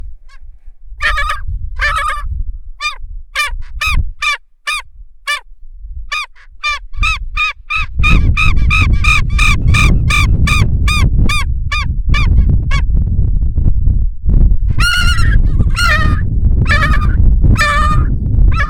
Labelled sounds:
Brown Skua (Stercorarius antarcticus)
- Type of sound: alarm call, call
- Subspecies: lonnbergi
- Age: adult
- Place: Mayes island, France
- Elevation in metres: 20
- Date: 2022-11-20 10:00
- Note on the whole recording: 2 adults with chicks during a nest check. Adults are making alarm calls. Territorial calls as well